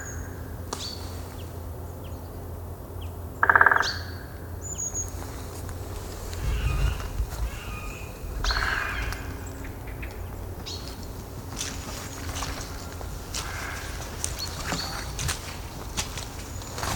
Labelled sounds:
Great Spotted Woodpecker (Dendrocopos major)